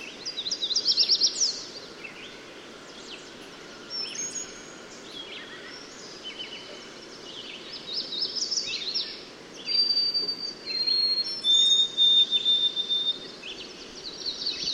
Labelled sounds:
White-throated Sparrow (Zonotrichia albicollis)
- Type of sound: song